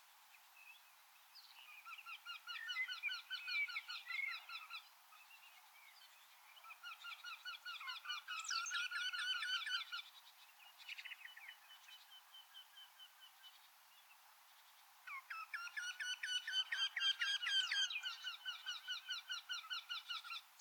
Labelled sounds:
Eurasian Wryneck (Jynx torquilla)
- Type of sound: call
- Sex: female, male
- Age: adult
- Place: NSG Lauterberg, Oberfranken, Bayern, Germany
- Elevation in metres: 400
- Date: 2022-04-18 07:30